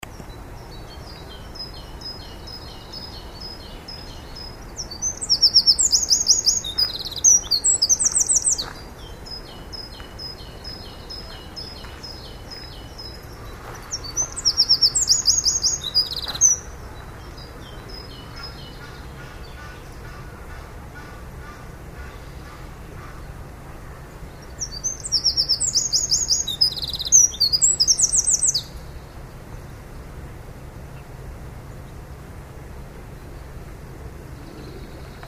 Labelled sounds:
Eurasian Wren (Troglodytes troglodytes)
- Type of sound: song
- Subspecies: troglodytes
- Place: Mannheim, Baden-Württemberg, Germany
- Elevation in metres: 97
- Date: 2010-03-25 12:15
- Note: Same bird as XC45928. Recorded in a park; sound of footsteps from a passer-by